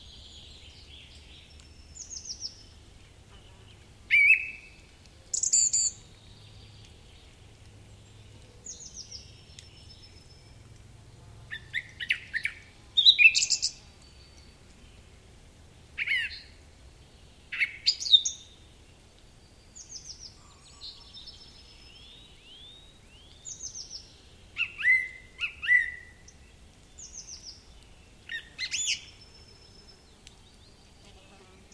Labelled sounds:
Song Thrush (Turdus philomelos)
- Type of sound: song